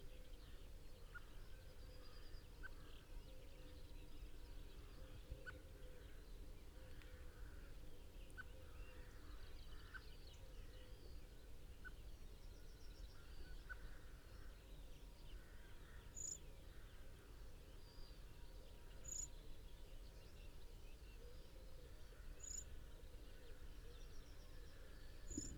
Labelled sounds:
Common Blackbird (Turdus merula)
- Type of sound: call
- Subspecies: merula
- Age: adult
- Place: Ryedale District, (near Helperthorpe), North Yorkshire, England, United Kingdom
- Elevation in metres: 80
- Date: 2021-02-21 07:39